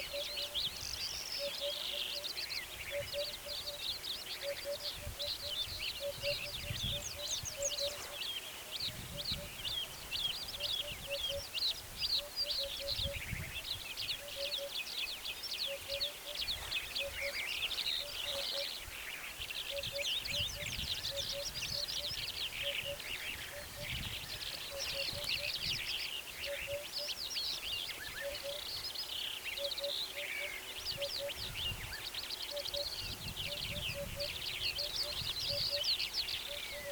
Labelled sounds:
Eurasian Hoopoe (Upupa epops)
- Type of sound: song